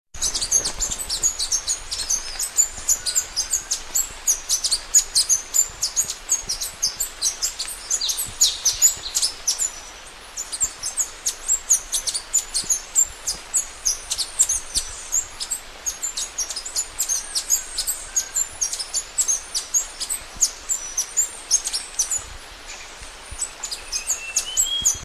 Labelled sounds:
Plushcap (Catamblyrhynchus diadema)
- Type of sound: song
- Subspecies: diadema
- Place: Cabañas San Isidro, Cosanga, Napo, Ecuador
- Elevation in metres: 2000
- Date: 2007-08-12 9:30